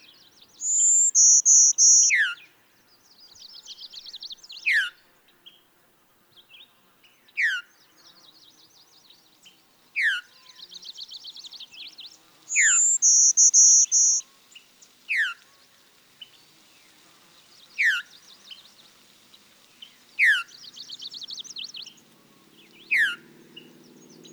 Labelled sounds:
Golden-winged Warbler (Vermivora chrysoptera)
- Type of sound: song